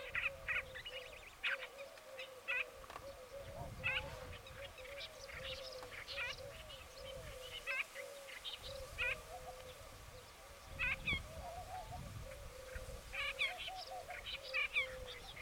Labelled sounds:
Basra Reed Warbler (Acrocephalus griseldis)
- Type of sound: song